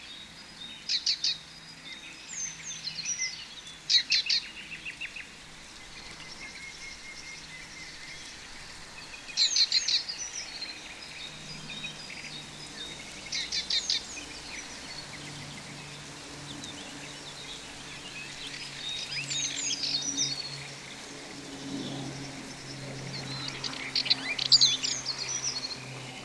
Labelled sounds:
Sardinian Warbler (Curruca melanocephala)